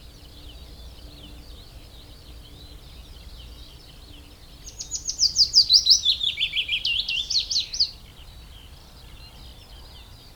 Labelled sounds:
Willow Warbler (Phylloscopus trochilus)
- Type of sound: song